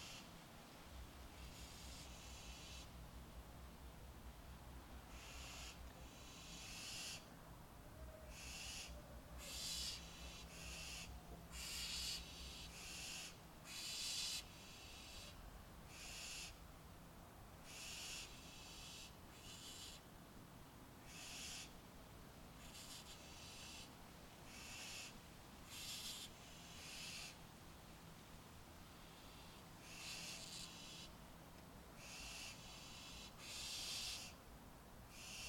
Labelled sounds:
Western Barn Owl (Tyto alba)
- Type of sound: begging call